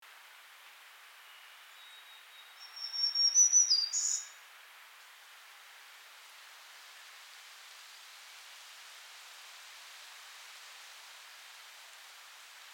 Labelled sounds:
Black-throated Green Warbler (Setophaga virens)
- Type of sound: song
- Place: Gooseberry Falls State Park, Lake, Minnesota, United States
- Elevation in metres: 220
- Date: 2013-06-15 09:54
- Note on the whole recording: Singing near campsite, apparently near top of spruce tree. Some distant human voices audible. Quite a lot of wind and traffic noise from nearby highway. High-pass filter below 3kHz. Recorded with Olympus LS-10S and Senneheiser ME66